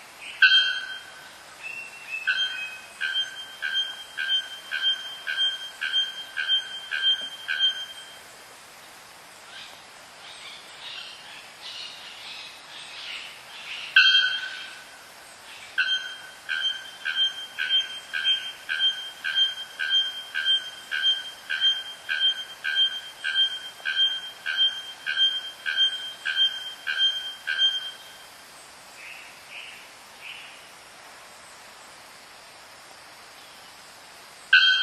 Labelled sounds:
Bare-throated Bellbird (Procnias nudicollis)
- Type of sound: song